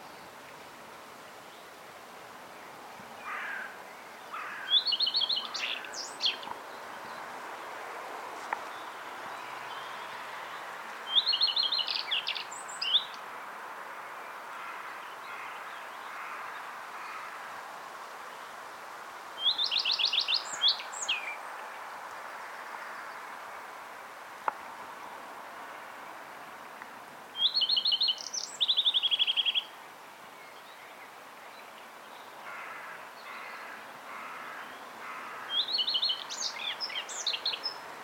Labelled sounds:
Common Redstart (Phoenicurus phoenicurus)
- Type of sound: song